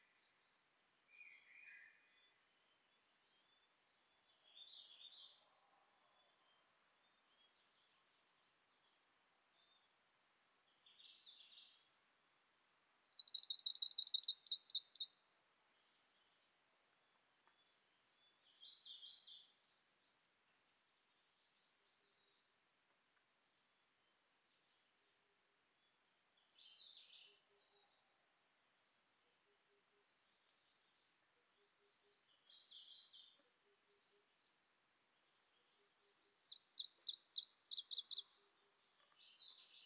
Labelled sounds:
Greenish Warbler (Phylloscopus trochiloides)
- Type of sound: song